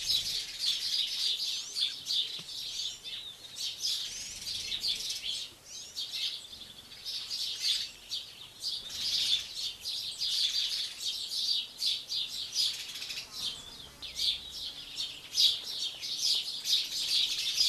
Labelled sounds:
House Sparrow (Passer domesticus)